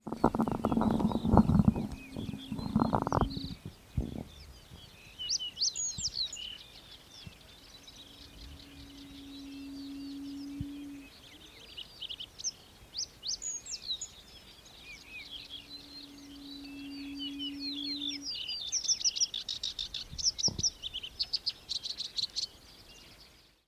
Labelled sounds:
Yellow-legged Buttonquail (Turnix tanki)
- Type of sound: song
- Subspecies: blanfordii
- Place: Muraviovka Park, Russian Federation
- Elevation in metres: 120
- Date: 2016-06-22 20:00